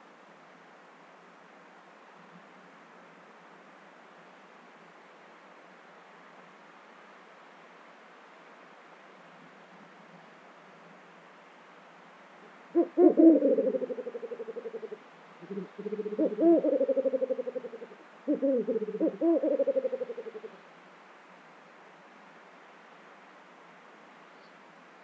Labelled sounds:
Lesser Horned Owl (Bubo magellanicus)